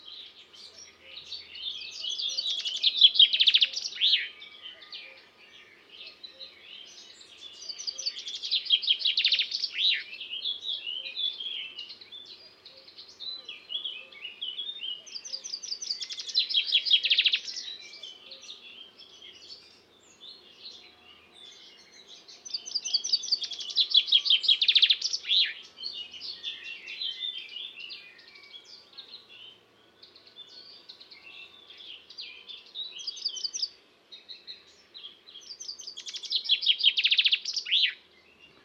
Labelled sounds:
Common Chaffinch (Fringilla coelebs)
- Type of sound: song
- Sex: male
- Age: adult
- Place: Arrondissement de Commercy (near Lachaussée), Meuse, Grand Est, France
- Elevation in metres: 220
- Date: 2023-06-02 14:00